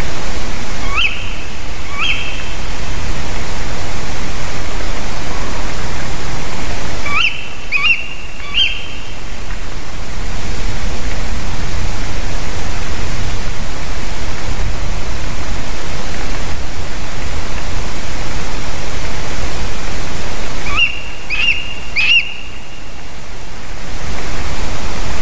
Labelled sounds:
Tawny Owl (Strix aluco)
- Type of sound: call